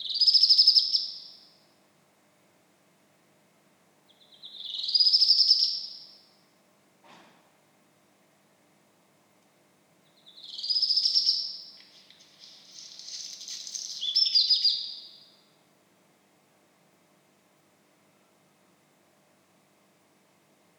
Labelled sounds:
Black Redstart (Phoenicurus ochruros)
- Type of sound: song